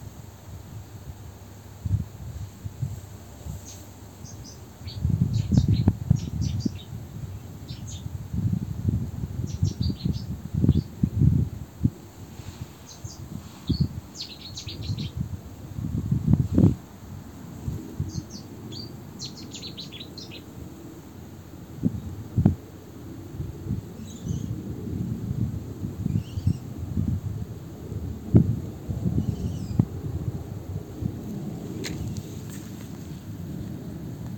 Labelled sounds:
Cetti's Warbler (Cettia cetti)
- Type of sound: song